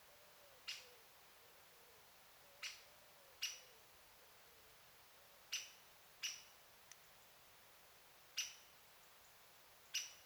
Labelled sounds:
Great Spotted Woodpecker (Dendrocopos major)